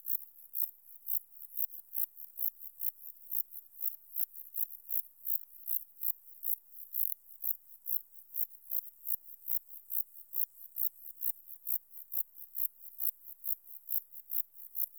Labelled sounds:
Basque Bush-cricket (Zeuneriana abbreviata)
- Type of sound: calling song
- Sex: male
- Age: adult
- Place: (Pyrénées Atlantiques) Buzy, Tourbiere d’ Ourte et Serruse, 24VII2021 loc 1, France
- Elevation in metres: 368
- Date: 2021-07-24 14:45